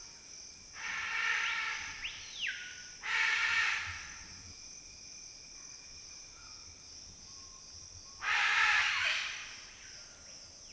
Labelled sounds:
Blue-and-yellow Macaw (Ara ararauna)
- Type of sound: alarm call
- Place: Fitzcarrald, Manú Province, Madre de Dios, Peru
- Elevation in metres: 360
- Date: 2017-10-26 16:30